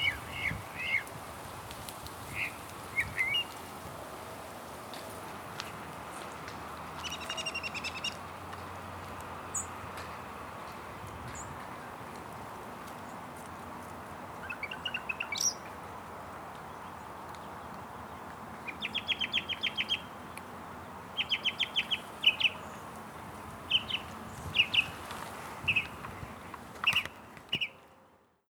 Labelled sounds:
Northern Mockingbird (Mimus polyglottos)
- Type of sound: song